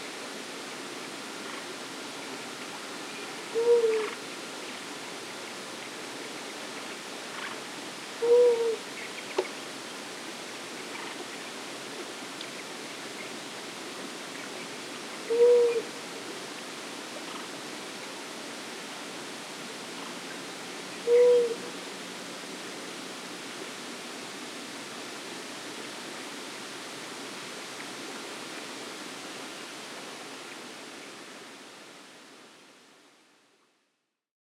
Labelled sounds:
Little Buttonquail (Turnix velox)
- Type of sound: song